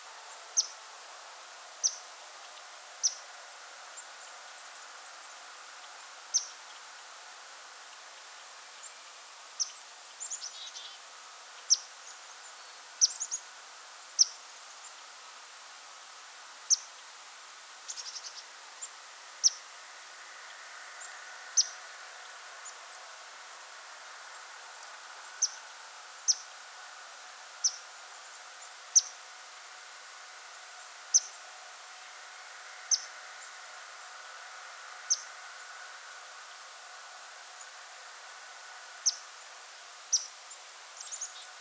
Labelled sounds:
Swamp Sparrow (Melospiza georgiana)
- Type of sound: call